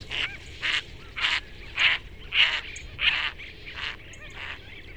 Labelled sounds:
White-cheeked Pintail (Anas bahamensis)
- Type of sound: alarm call, flight call
- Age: adult
- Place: Catamarca, Capital Department, Catamarca Province, Argentina
- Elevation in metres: 480
- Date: 2023-07-25 14:00